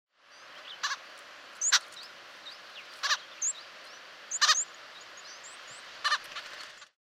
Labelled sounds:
White-rumped Babbler (Turdoides leucopygia)
- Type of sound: call
- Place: Melka Ghebdu, Ethiopia
- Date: 2015-12-04 9:30